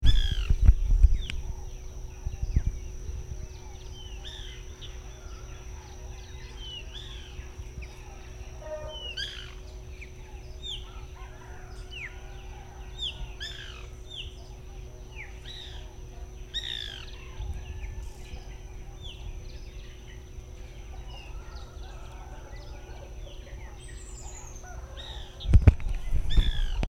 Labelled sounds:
White Woodpecker (Melanerpes candidus)
- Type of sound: call
- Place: Iporá, State of Goiás, Brazil
- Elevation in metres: 650
- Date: 2012-05-24 6:59